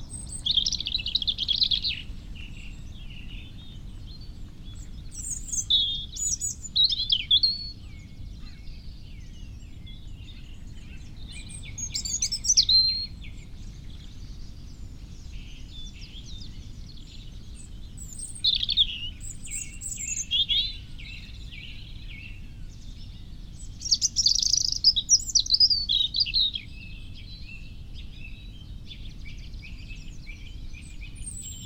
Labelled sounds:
European Robin (Erithacus rubecula)
- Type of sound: song